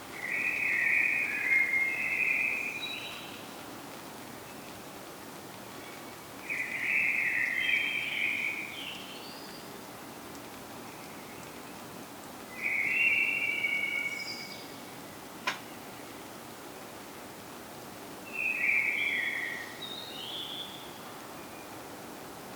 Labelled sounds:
Common Blackbird (Turdus merula)
- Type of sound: song